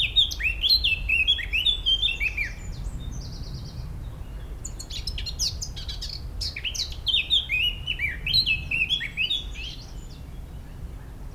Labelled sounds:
Eurasian Blackcap (Sylvia atricapilla)